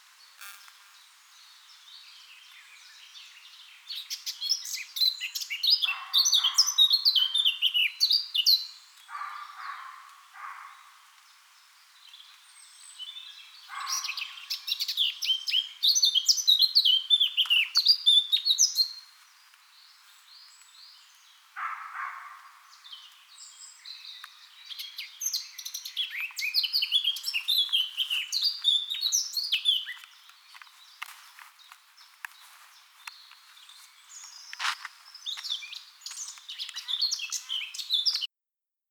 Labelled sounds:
Eurasian Blackcap (Sylvia atricapilla)
- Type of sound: song